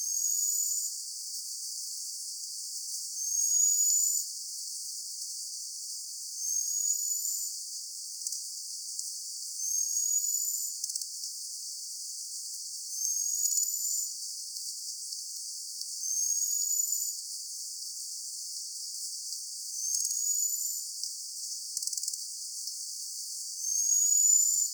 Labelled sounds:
Black-streaked Puffbird (Malacoptila fulvogularis)
- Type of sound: song